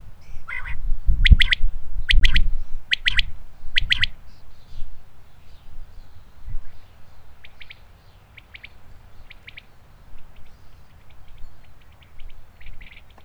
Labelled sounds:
Common Quail (Coturnix coturnix)
- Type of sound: song
- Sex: male
- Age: adult
- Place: Serra de Santiago, Praia da Vitória, Azores, Portugal
- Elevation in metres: 60
- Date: 2023-07-16 18:33